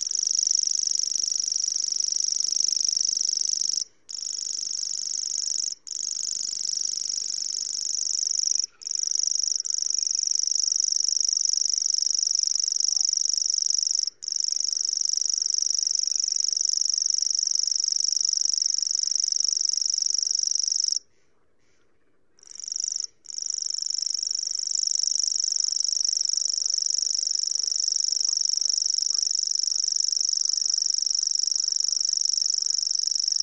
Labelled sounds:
Common Grasshopper Warbler (Locustella naevia)
- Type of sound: song